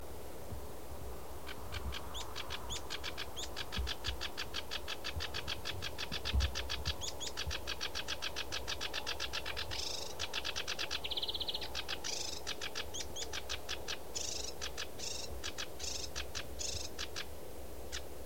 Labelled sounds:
Sedge Warbler (Acrocephalus schoenobaenus)
- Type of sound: song
- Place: Straumsbukta, Norway
- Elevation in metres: 25
- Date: 2011-06-24 00:30
- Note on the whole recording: MIC Behringer C2 in parabole